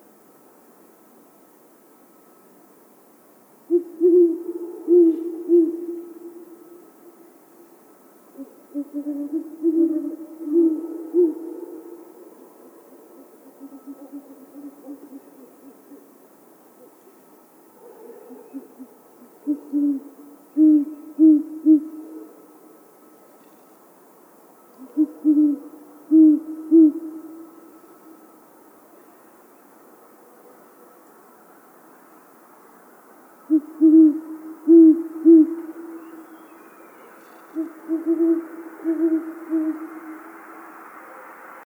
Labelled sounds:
Great Horned Owl (Bubo virginianus)